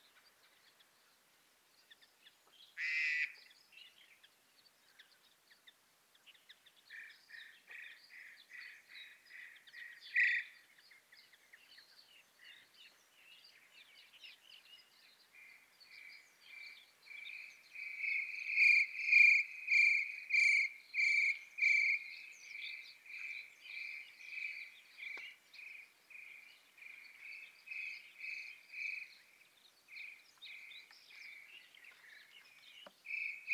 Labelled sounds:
Black-collared Starling (Gracupica nigricollis)